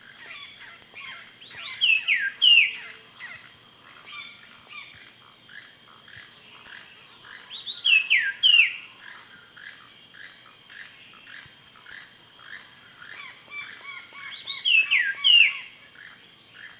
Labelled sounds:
Sumichrast's Wren (Hylorchilus sumichrasti)
- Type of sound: song
- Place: Vega del Sol area, Oaxaca, Mexico
- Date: 2003-04-17 09:00
- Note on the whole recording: ID certainty 100%. (Archiv. tape 169 side A track 9 seq. A)